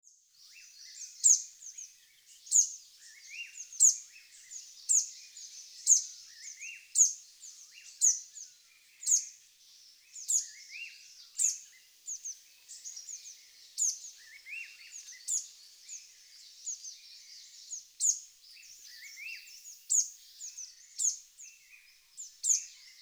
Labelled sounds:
Yellow-bellied Flowerpecker (Dicaeum melanozanthum)
- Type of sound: call
- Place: Tambon Ban Luang, Amphoe Chom Thong, Chang Wat Chiang Mai, Thailand
- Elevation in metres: 2600
- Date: 2016-03-02 08:00